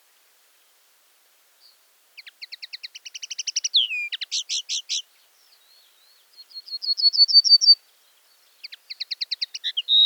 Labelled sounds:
Common Linnet (Linaria cannabina)
- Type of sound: song
- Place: Ostvorpommern (near Neuenkirchen), Mecklenburg-Vorpommern, Germany
- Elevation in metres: 0
- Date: 2021-06-19 20:25